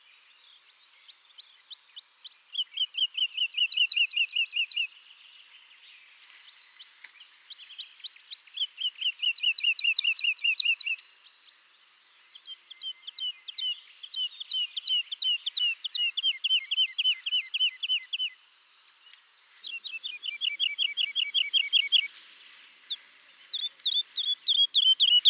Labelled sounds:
Woodlark (Lullula arborea)
- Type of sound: song